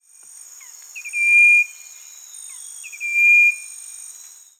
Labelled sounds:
Striped Wren-Babbler (Kenopia striata)
- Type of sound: song
- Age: adult
- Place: Mersing (near Jementah), Johor, Malaysia
- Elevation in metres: 50
- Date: 2018-03-10 11:00